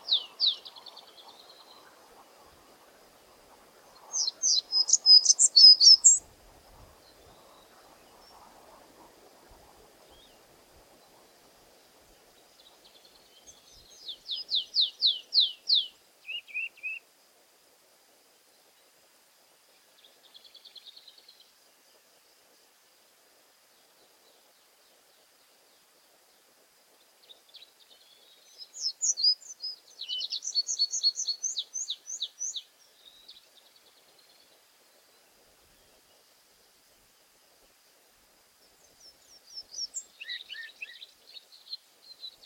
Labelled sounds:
Semicollared Flycatcher (Ficedula semitorquata)
- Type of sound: song